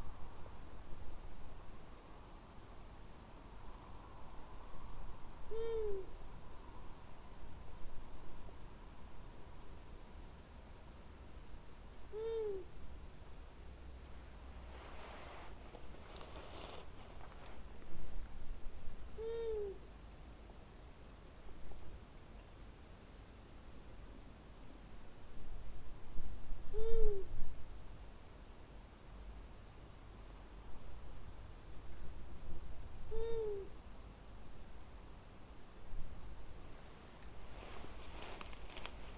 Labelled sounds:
Long-eared Owl (Asio otus)
- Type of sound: song